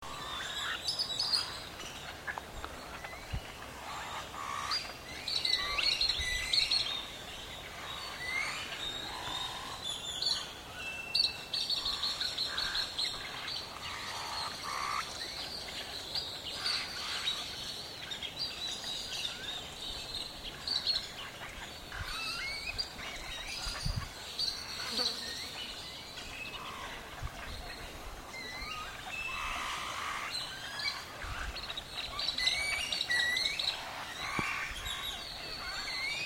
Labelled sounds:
Great-tailed Grackle (Quiscalus mexicanus)
- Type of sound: call, song
- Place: Rincón de Dolores, Departamento de Francisco Morazán, Honduras
- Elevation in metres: 1600
- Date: 2018-10-27 08:30
- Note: A flock with 25 individuals singing & calling